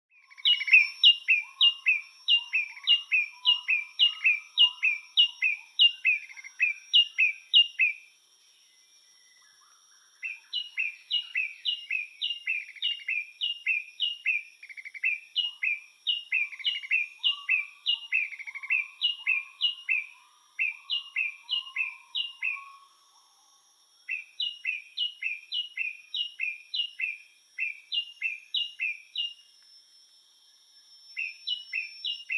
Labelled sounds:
Rufous-tailed Tailorbird (Orthotomus sericeus)
- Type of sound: song
- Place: Swamp loop. Taman Negara, Pahang, Malaysia
- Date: 2014-06-06 09:45